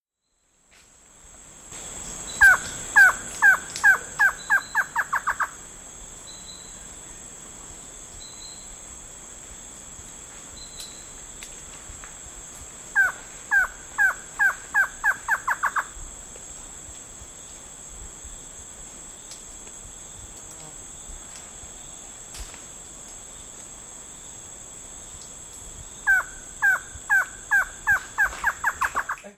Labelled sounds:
Northern Slaty Antshrike (Thamnophilus punctatus)
- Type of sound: song
- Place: Rio Grande forest reserve, Bolívar, Venezuela
- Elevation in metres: 160
- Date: 2015-02-05 16:00